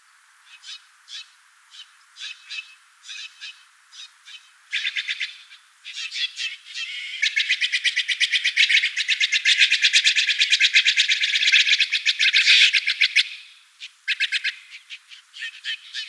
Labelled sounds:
Steller's Jay (Cyanocitta stelleri)
- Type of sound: call
- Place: Hart Road, Cle Elum, Kittitas County, Washington, United States
- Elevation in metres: 800